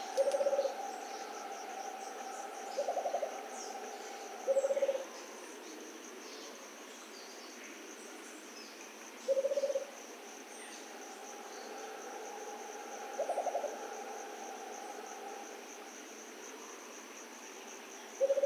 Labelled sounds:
Rufous-capped Motmot (Baryphthengus ruficapillus)
- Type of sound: song